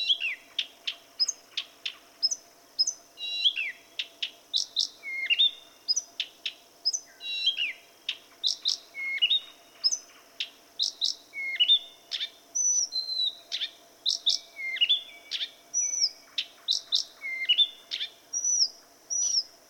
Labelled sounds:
Blyth's Reed Warbler (Acrocephalus dumetorum)